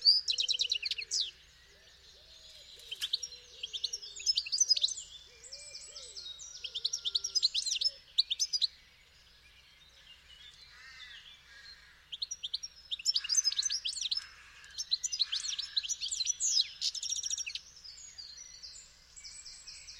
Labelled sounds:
European Goldfinch (Carduelis carduelis)
- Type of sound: call